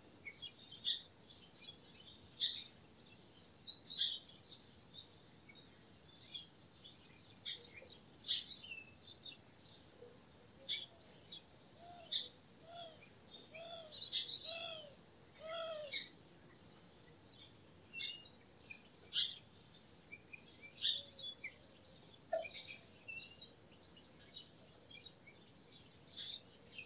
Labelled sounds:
House Sparrow (Passer domesticus)
- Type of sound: call